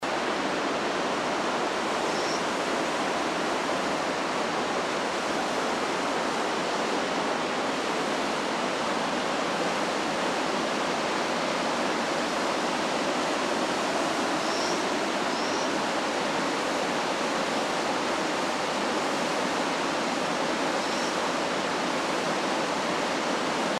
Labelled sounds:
Torrent-lark (Grallina bruijnii)
- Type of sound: song
- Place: "Ambua Lodge" area, Southern Highlands Province, Papua New Guinea
- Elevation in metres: 2080
- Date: 1999-08-04 10:10
- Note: At stream. Reference: 1999: 1:04:30-1:04:54